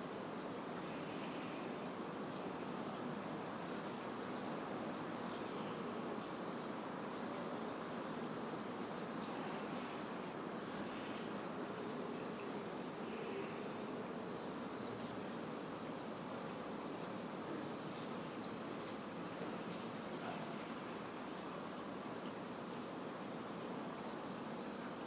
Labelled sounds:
Common Swift (Apus apus)
- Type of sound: call